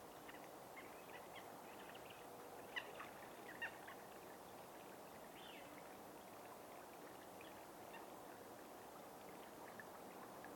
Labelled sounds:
Black-tailed Godwit (Limosa limosa)
- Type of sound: call